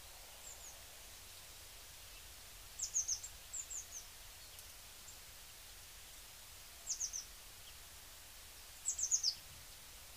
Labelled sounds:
Eurasian Blue Tit (Cyanistes caeruleus)